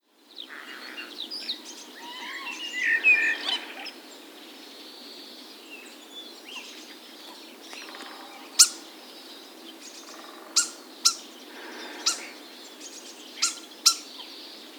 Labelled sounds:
Common Starling (Sturnus vulgaris)
- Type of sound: imitation, song
- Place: Gmina Kobiór (near Kobiór), pszczyński, śląskie, Poland
- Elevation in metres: 260
- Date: 2019-02-24 07:00
- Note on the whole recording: Two birds. The edge of village. High pass filter 250 Hz. ZOOM H1. Mimicry of birds and frogs